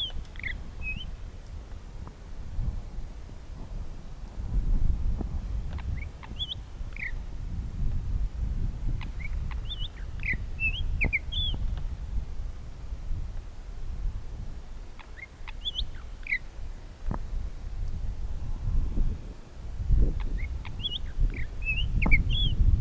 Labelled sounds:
Ant-eating Chat (Myrmecocichla formicivora)
- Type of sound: call